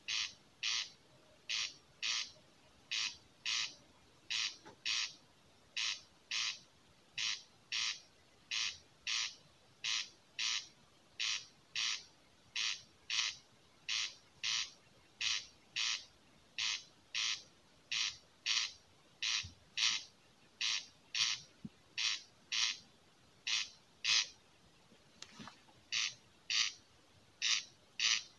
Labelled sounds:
Corn Crake (Crex crex)
- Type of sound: song
- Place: Ostholstein (near Stockelsdorf), Schleswig-Holstein, Germany
- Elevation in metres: 30
- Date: 2023-05-31 00:23